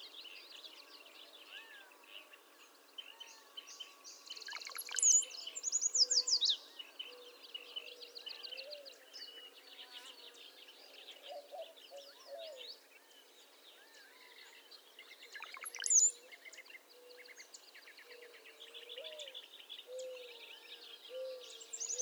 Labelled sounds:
Brown-headed Cowbird (Molothrus ater)